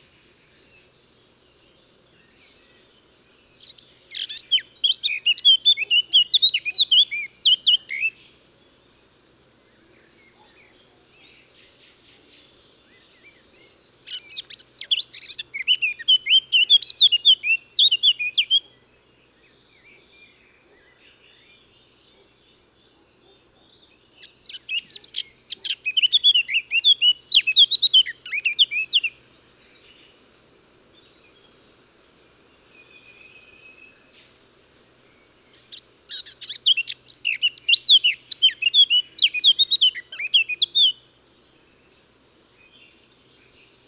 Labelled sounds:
Eurasian Blackcap (Sylvia atricapilla)
- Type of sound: song